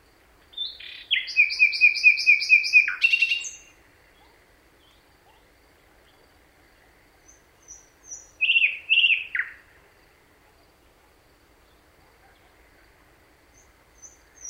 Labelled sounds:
Common Nightingale (Luscinia megarhynchos)
- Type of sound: song